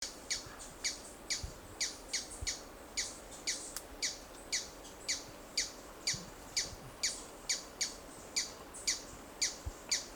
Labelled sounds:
Rufous Sabrewing (Pampa rufa)
- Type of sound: call
- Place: Atitlan volcano, Suchitepéquez, Guatemala
- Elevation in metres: 1600
- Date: 2002-12-18